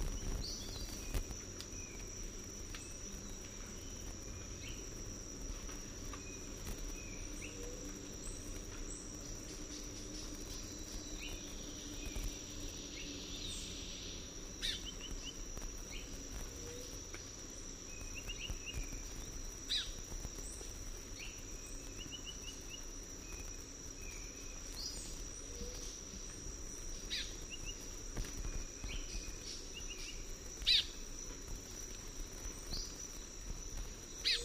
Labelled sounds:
Crimson-backed Tanager (Ramphocelus dimidiatus)
- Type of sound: song